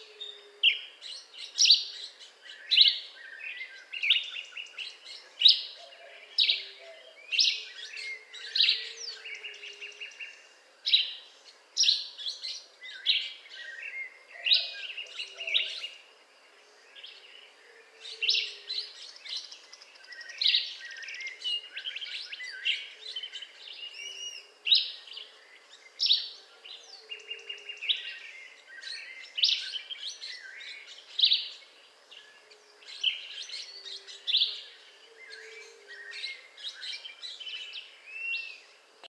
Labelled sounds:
Yellow-green Vireo (Vireo flavoviridis)
- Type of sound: song